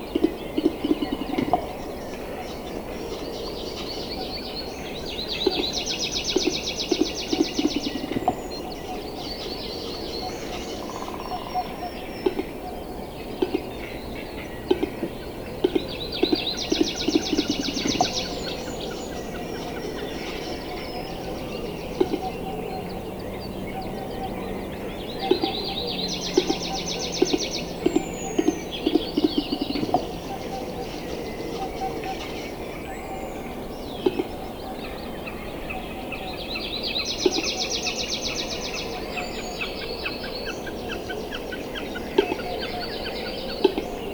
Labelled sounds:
Western Capercaillie (Tetrao urogallus)